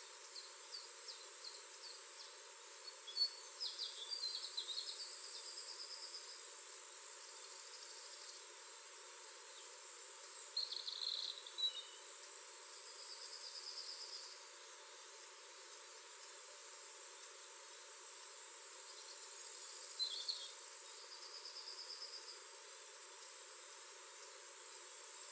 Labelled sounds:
European Robin (Erithacus rubecula)
- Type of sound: song